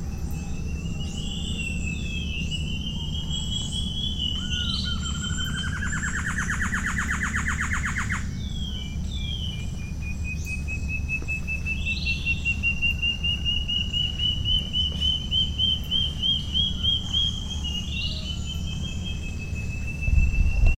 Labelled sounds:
Common Paradise Kingfisher (Tanysiptera galatea)